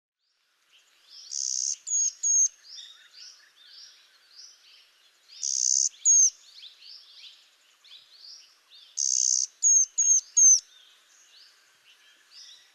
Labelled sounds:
Grey-crowned Prinia (Prinia cinereocapilla)
- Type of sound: song
- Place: Pangot, Uttarakhand, India
- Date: 2019-04-12 17:30